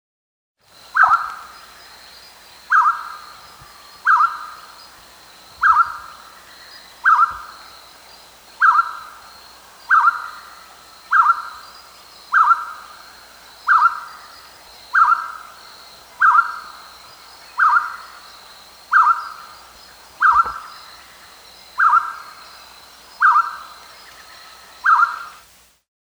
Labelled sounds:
New Guinea Friarbird (Philemon novaeguineae)
- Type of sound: dawn song
- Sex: male
- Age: adult
- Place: Varirata NP picnic site, Kairuku-Hiri, Central Province, Papua New Guinea
- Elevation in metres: 750
- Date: 1993-09-29 05:30
- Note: Identifed in consultation with Phil Gregory and Ian Burrows